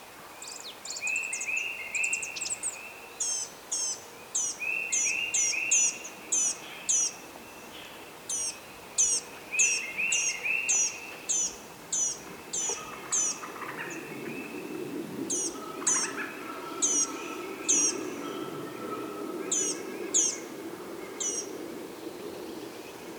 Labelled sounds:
Blue-grey Gnatcatcher (Polioptila caerulea)
- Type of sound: call
- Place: Lawrence Woods SNP, United States
- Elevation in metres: 320
- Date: 2018-05-06 13:00
- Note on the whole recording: Natural vocalizations from the tree with the nest cavity